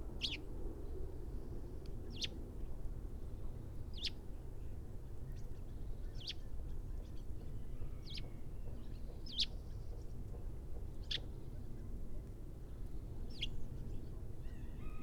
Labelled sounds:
Eurasian Tree Sparrow (Passer montanus)
- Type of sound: call